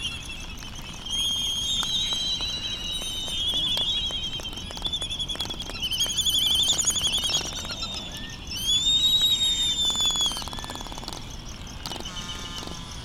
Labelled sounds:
Laysan Albatross (Phoebastria immutabilis)